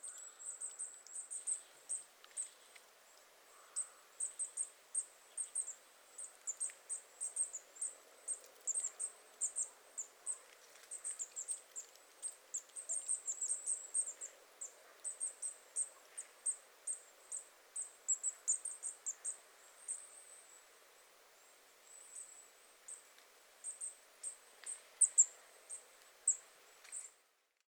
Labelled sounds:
Goldcrest (Regulus regulus)
- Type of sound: call